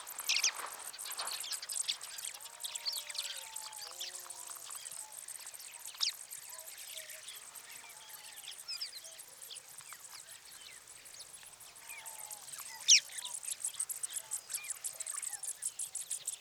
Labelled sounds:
Blyth's Pipit (Anthus godlewskii)
- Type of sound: flight call
- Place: Ögiy, Ulziit, Arkhangai, Mongolia
- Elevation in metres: 1300
- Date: 2022-09-09 08:00